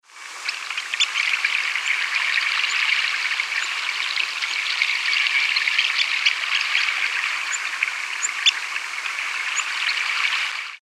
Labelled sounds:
Dark-faced Ground Tyrant (Muscisaxicola maclovianus)
- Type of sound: song
- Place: PN Lago Puelo, Chubut, Argentina